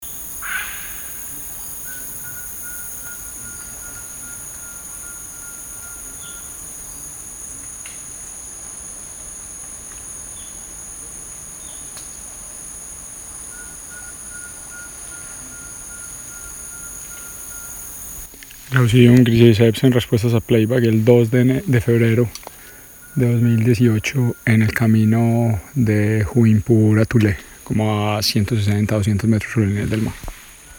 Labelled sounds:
Central American Pygmy Owl (Glaucidium griseiceps)
- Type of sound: song
- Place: Resguardo Juin Puhbuur, PNN Katíos, Riosucio, Chocó, Colombia
- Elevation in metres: 150
- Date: 2018-02-02 14:30